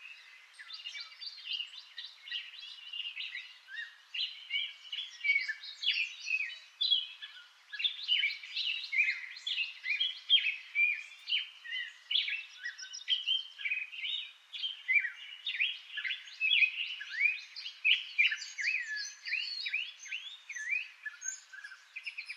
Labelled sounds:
Black-headed Grosbeak (Pheucticus melanocephalus)